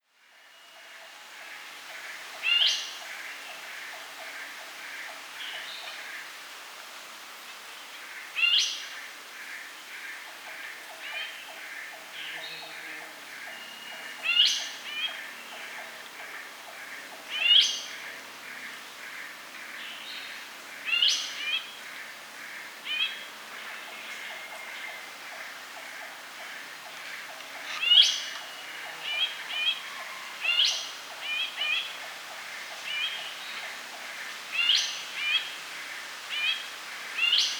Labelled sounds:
Olive Bulbul (Iole viridescens)
- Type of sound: song
- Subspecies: cinnamomeoventris
- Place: Khlong Suan, Khlong Saeng Wildlife Sanctuary, Suratthani Province, Thailand
- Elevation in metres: 110
- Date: 2016-02-27 08:20
- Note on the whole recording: Response to playback of Red-bearded Bee-eater (Nyctyornis amictus)